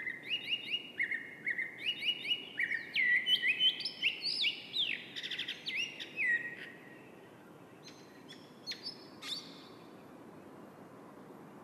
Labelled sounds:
Chinese Blackbird (Turdus mandarinus)